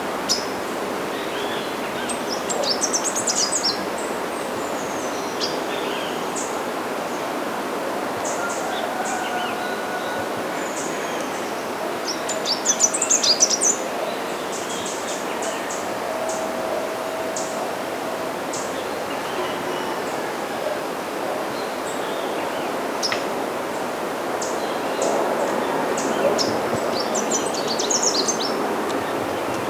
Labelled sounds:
Chestnut-capped Warbler (Basileuterus delattrii)
- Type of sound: call, song
- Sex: male
- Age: adult
- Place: Tambor, Alajuela, Alajuela Province, Costa Rica
- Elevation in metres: 850
- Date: 2024-02-17 09:30